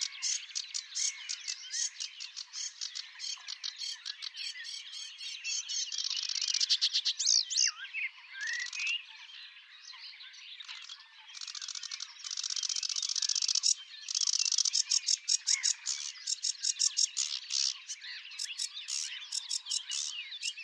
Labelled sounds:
Sedge Warbler (Acrocephalus schoenobaenus)
- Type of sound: song